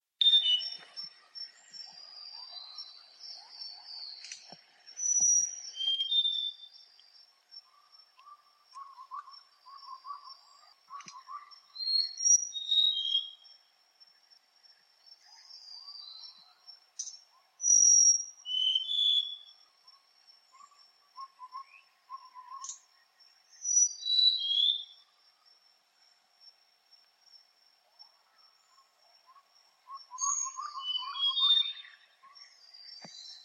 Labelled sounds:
Grey-chested Jungle Flycatcher (Cyornis umbratilis)
- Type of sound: song
- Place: Kalimantan; Barito Ulu, Indonesia
- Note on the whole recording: Previously published on AVoCet as AV4312. Certainty: not specifically indicated; recordist normally sees birds recorded and indicates if any question. GPS: IBA centroid